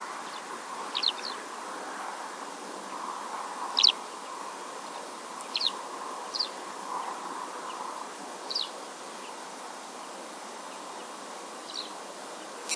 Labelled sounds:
Eurasian Skylark (Alauda arvensis)
- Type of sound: flight call
- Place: Kortrijk, West Flanders, Flanders, Belgium
- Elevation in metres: 50
- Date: 2014-10-27 08:00